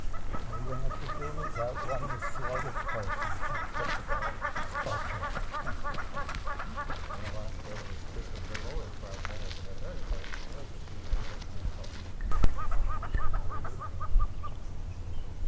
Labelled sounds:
Damara Red-billed Hornbill (Tockus damarensis)
- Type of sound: song
- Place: Munhino (near Renato Grade), Bibala, Namibe, Angola
- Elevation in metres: 500
- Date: 2023-08-15 08:30